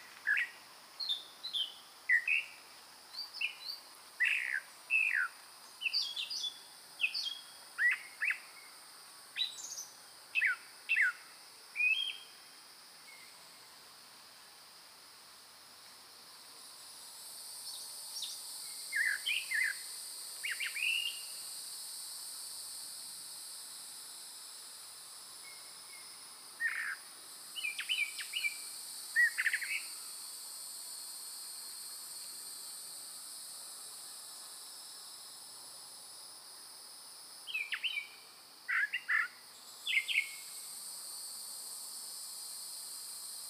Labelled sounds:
Brown Thrasher (Toxostoma rufum)
- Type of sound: song